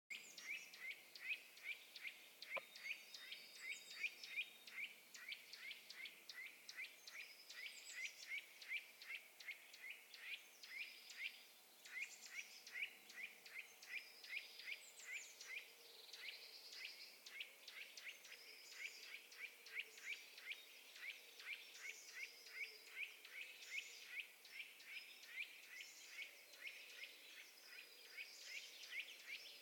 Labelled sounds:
Eurasian Nuthatch (Sitta europaea)
- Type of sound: call
- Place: La Porte-du-Der, Haute-Marne, Grand Est, France
- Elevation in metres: 170
- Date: 2021-04-18 10:34
- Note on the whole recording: Filtre passe-haut. Forêt, spécimen entendu en hauteur, se déplaçant légèrement. Temps nuageux